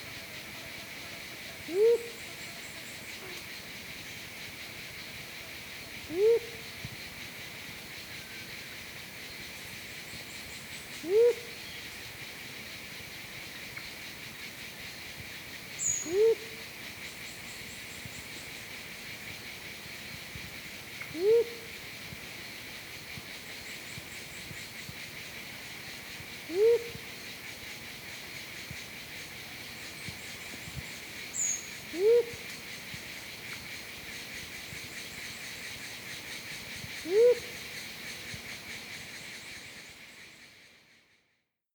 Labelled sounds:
Whooping Motmot (Momotus subrufescens)
- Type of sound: song